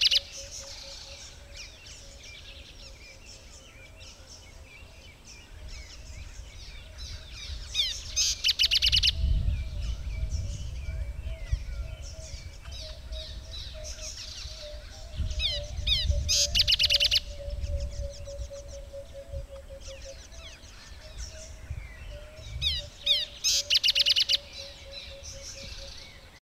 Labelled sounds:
Bubbling Cisticola (Cisticola bulliens)
- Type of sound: song